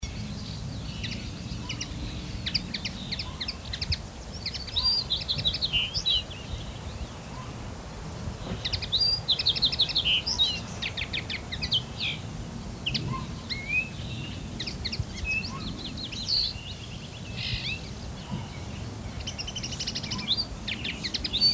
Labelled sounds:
Common Linnet (Linaria cannabina)
- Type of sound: song
- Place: Blaavand, Denmark
- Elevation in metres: 6
- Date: 2012-05-23 10:00